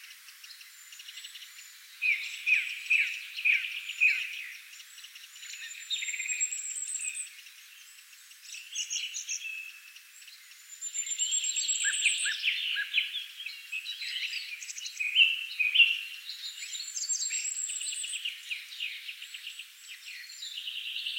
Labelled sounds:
Song Thrush (Turdus philomelos)
- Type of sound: call